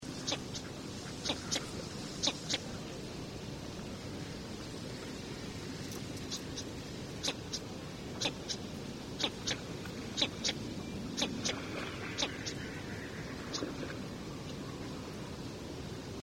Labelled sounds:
Northern Shoveler (Spatula clypeata)
- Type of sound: call
- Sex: male
- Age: adult
- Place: Estany d'Ivars-Vilasana, El Pla d'Urgell, Catalunya, Spain
- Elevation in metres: 240
- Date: 2021-11-26 16:00